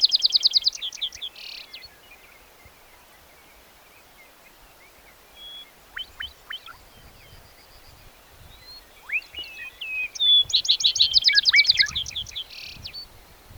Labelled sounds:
Vesper Sparrow (Pooecetes gramineus)
- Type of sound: song